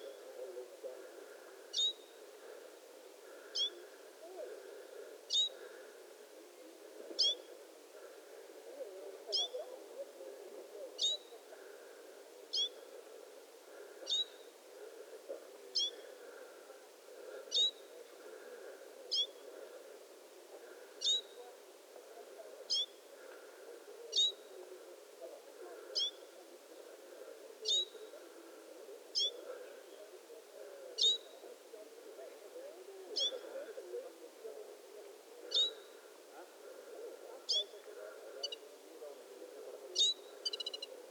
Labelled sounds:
Citril Finch (Carduelis citrinella)